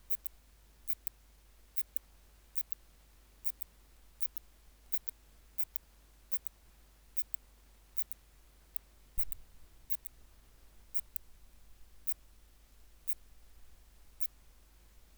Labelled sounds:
Sickle-bearing Bush-cricket (Phaneroptera falcata)